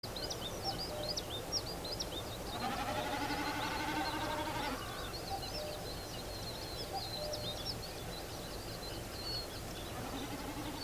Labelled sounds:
Common Snipe (Gallinago gallinago)
- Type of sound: song
- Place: Khonuu, Momskiy Natsional'nyy Ulus, Respublika Sakha (Yakutiya), Russian Federation
- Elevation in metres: 200
- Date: 2021-06-07 11:00